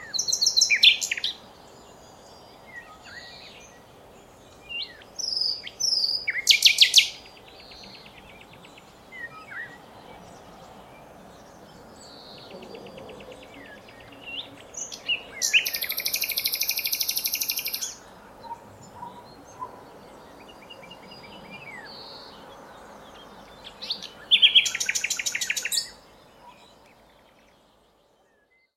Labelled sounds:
Common Nightingale (Luscinia megarhynchos)
- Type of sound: song